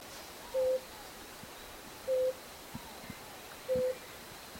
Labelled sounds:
Blue Ground Dove (Claravis pretiosa)
- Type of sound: song
- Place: Hato Nuevo, Chinandega, Nicaragua
- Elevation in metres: 20
- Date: 2016-08-12 08:00